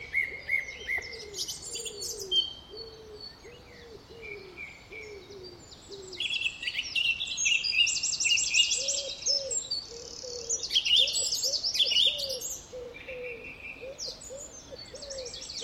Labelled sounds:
Song Thrush (Turdus philomelos)
- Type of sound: song